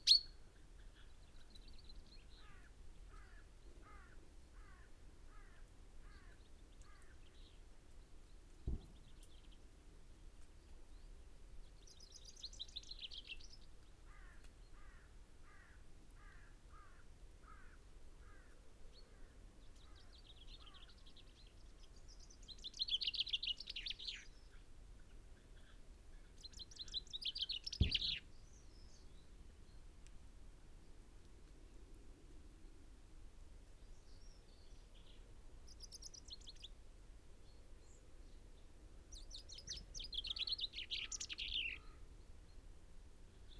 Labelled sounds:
Common Chaffinch (Fringilla coelebs)